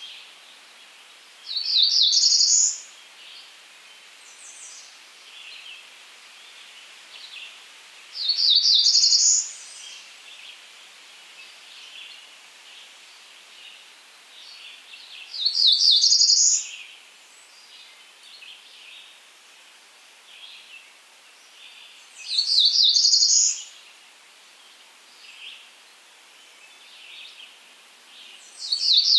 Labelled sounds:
Cerulean Warbler (Setophaga cerulea)
- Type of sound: song